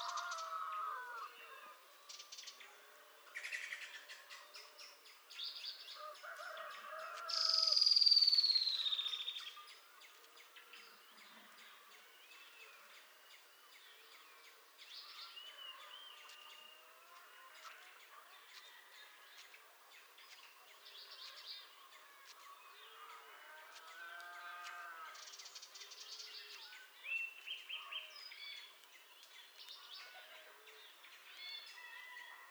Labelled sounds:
White-striped Woodcreeper (Lepidocolaptes leucogaster)
- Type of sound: song